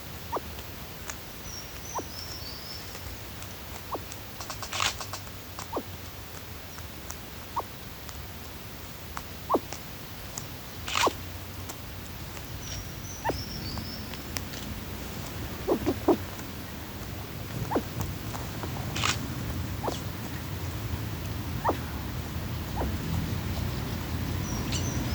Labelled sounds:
Mikado Pheasant (Syrmaticus mikado)
- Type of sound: call